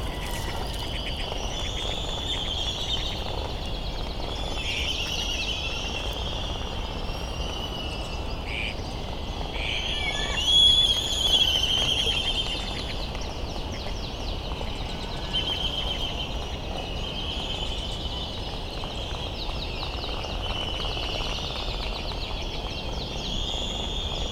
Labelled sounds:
Laysan Duck (Anas laysanensis)
- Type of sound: call